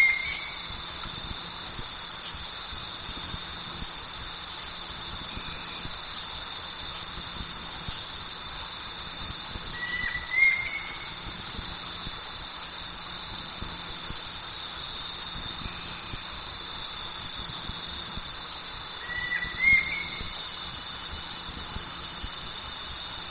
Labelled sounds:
Hook-billed Kingfisher (Melidora macrorrhina)